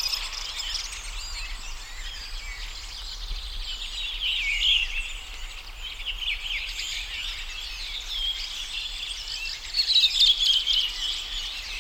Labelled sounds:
Redwing (Turdus iliacus)